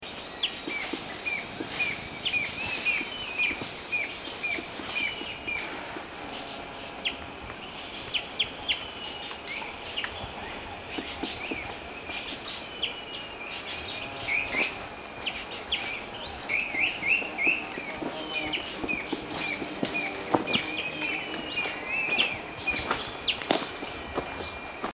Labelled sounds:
Yellow-throated Antwren (Myrmotherula ambigua)
- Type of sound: song
- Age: adult
- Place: Tabajos tracks, Sao Gabriel da Cachoeira, Amazonas, Brazil
- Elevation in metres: 90
- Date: 2019-11-03 07:00